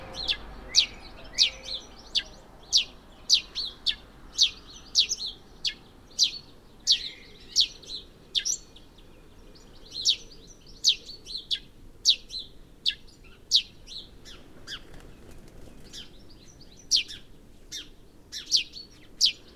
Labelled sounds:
Eurasian Tree Sparrow (Passer montanus)
- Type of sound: call
- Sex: female, male
- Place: Ryedale District (near Helperthorpe), North Yorkshire, England, United Kingdom
- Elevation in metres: 80
- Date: 2014-04-20 06:08